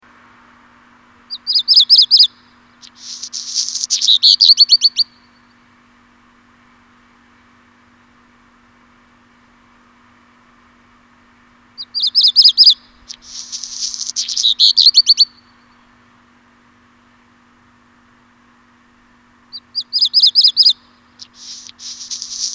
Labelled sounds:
Black Redstart (Phoenicurus ochruros)
- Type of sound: song
- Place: Łęczna, Poland
- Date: 2012-04-30 02:20